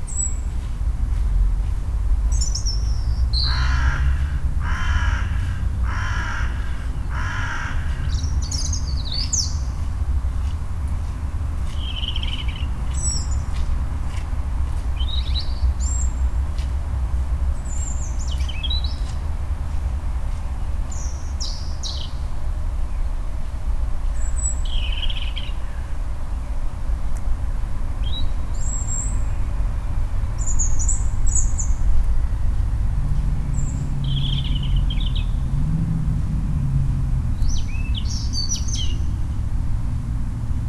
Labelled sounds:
European Robin (Erithacus rubecula)
- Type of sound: song